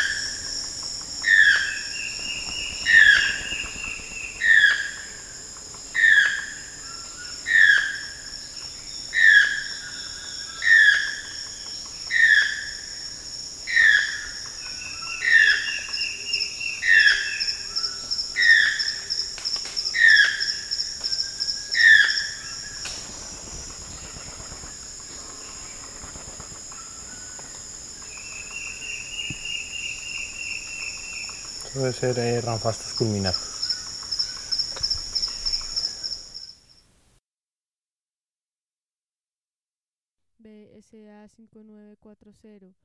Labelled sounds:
Channel-billed Toucan (Ramphastos vitellinus)
- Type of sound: call